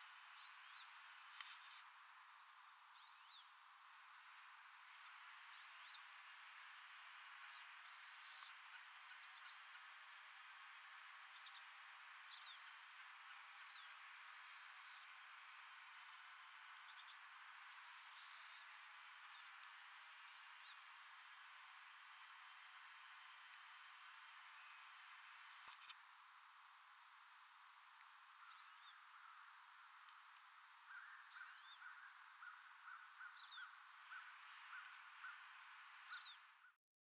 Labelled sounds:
Pine Siskin (Spinus pinus)